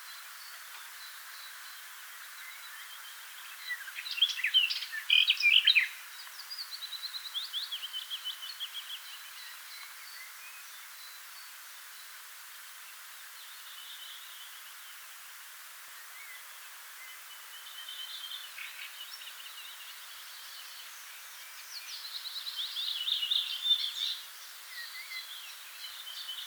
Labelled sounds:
Garden Warbler (Sylvia borin)